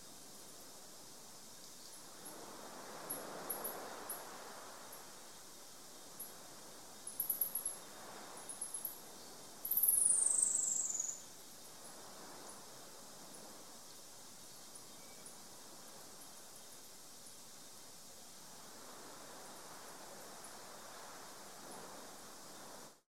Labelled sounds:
Rifleman (Acanthisitta chloris)
- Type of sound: call